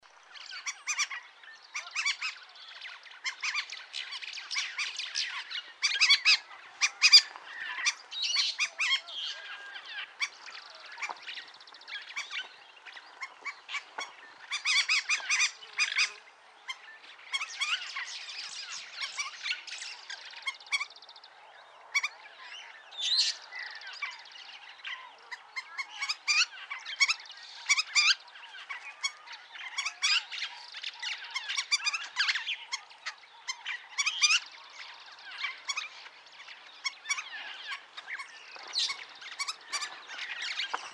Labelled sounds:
Northern White-crowned Shrike (Eurocephalus ruppelli)
- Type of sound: call
- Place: South of Yabello, Ethiopia
- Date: 2015-12-15 18:00